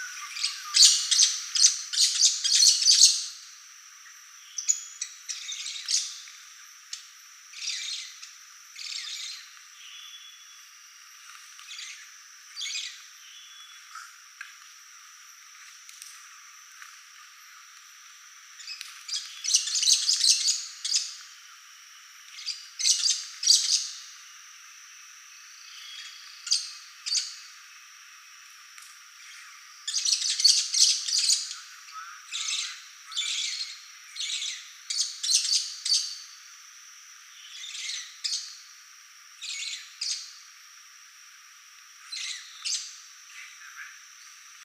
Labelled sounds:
Large Fig Parrot (Psittaculirostris desmarestii)
- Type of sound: call